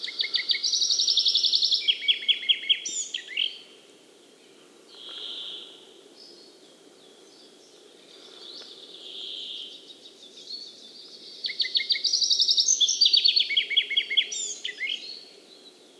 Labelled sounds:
Taiga Flycatcher (Ficedula albicilla)
- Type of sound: song
- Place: Slyudyansky District, Irkutskaya oblast, Russian Federation
- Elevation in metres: 500
- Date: 2019-06-27 05:00